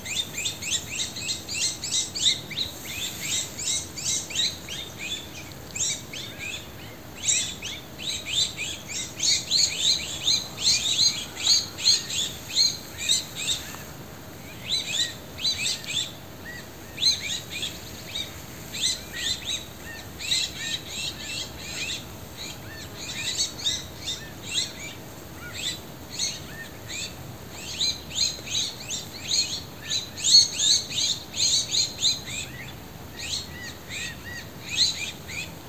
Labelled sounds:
Iberian Magpie (Cyanopica cooki)
- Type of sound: call